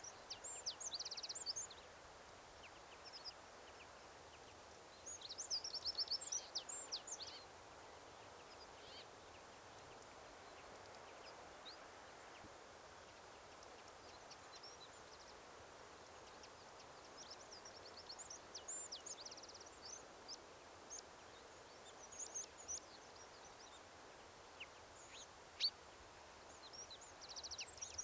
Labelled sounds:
Eurasian Wren (Troglodytes troglodytes)
- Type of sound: song